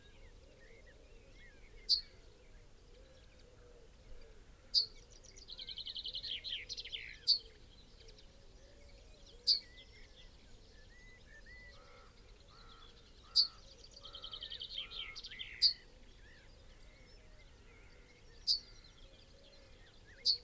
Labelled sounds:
Yellowhammer (Emberiza citrinella)
- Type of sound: call, song
- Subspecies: citrinella
- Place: Ryedale District, (near Helperthorpe), North Yorkshire, England, United Kingdom
- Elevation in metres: 80
- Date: 2019-06-24 04:56